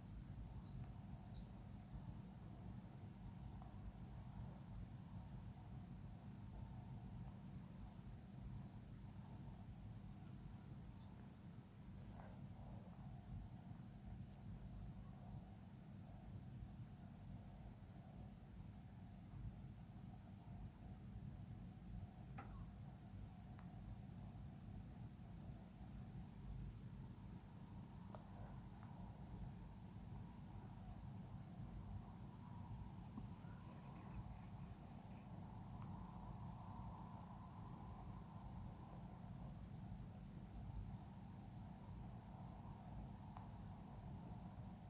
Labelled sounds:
Common Grasshopper Warbler (Locustella naevia)
- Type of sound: song